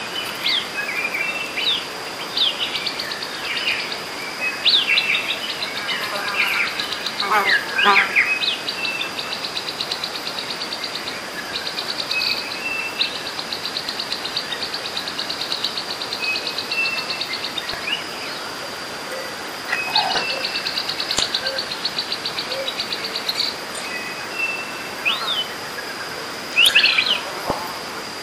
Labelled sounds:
Long-tailed Tyrant (Colonia colonus)
- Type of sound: song
- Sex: female, male
- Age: adult
- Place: Parque Estadual Altamiro de Moura Pacheco, Goianápolis, Goiás, Brazil
- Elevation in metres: 800
- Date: 2021-06-15 10:53
- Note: Parecia que estavam fazendo uma dança de acasalamento e observando um ninho de pica pau talvez para fazer o seu próprio ninho